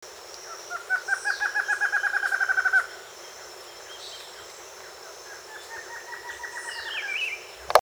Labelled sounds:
Chestnut-backed Antshrike (Thamnophilus palliatus)
- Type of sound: song
- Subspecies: palliatus
- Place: Açailândia, Açailândia, Maranhão, Brazil
- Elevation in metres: 240
- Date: 2019-01-25 05:30